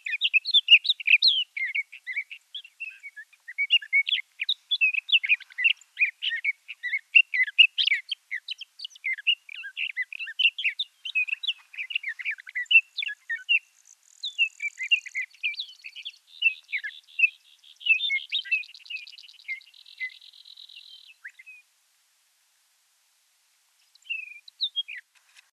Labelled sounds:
Sage Thrasher (Oreoscoptes montanus)
- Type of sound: song